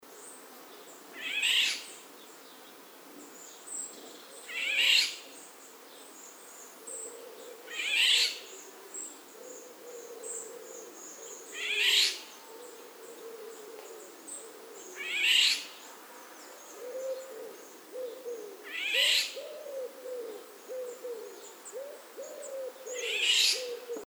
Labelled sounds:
Eurasian Golden Oriole (Oriolus oriolus)
- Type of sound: call
- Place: Arrondissement de Périgueux (near Annesse-et-Beaulieu), Dordogne, Nouvelle-Aquitaine, France
- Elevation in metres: 70
- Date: 2019-07-29 16:46